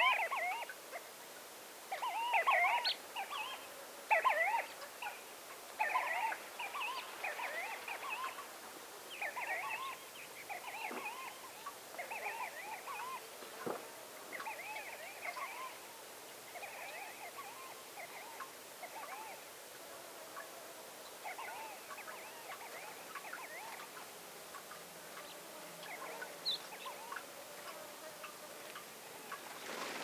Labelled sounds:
Namaqua Sandgrouse (Pterocles namaqua)
- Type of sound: call